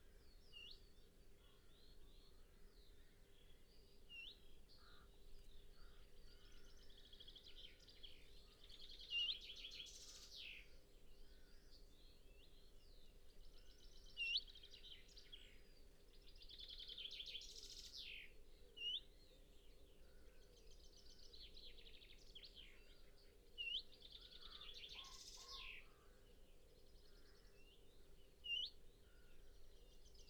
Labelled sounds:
Willow Warbler (Phylloscopus trochilus)